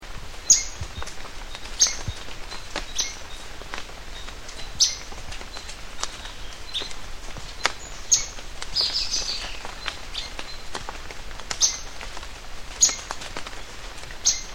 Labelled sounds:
Round-tailed Manakin (Ceratopipra chloromeros)
- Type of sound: call
- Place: Old rd Cochabamba - V. Tunari, Camp 5; Carrasco NP, Cochabamba, Bolivia
- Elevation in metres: 700
- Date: 1996-09-09 11:15
- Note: Two males, yelling at each other